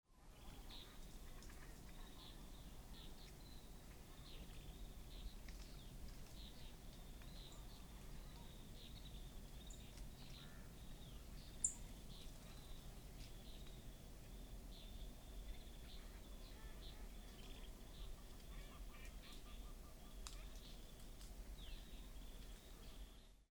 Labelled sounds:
Snow Bunting (Plectrophenax nivalis)
- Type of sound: call
- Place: Akcja Siemianowka Bird Ringing Station (near Siemianowka), Podlaskie Voivodeship, Poland
- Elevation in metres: 150
- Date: 2020-10-31 06:00